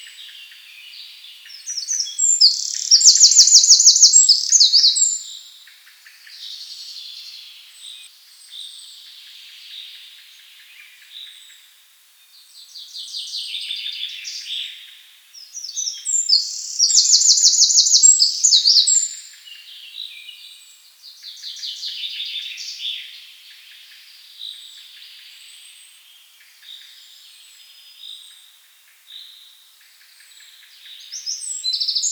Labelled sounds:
Eurasian Wren (Troglodytes troglodytes)
- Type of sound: song
- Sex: male
- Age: adult
- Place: Hagenheimer Wald near Hofstetten, Landsberg/Lech, Upper Bavaria, Bavaria, Germany
- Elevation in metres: 700
- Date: 2012-06-21 09:35